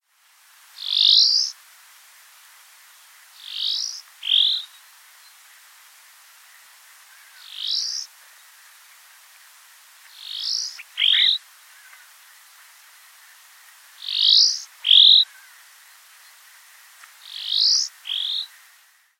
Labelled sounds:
Wailing Cisticola (Cisticola lais)
- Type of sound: call
- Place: Shaw Park, Bathurst District, Eastern Cape, South Africa
- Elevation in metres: 70
- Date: 2018-09-24 07:58